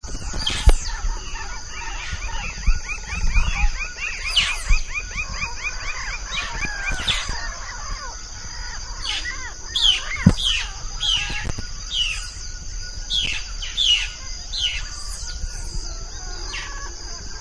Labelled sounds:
Lineated Woodpecker (Dryocopus lineatus)
- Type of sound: song
- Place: Puerto Lopez, Rio Humea (meta), Colombia
- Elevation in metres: 100
- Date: 2010-10-11 08:21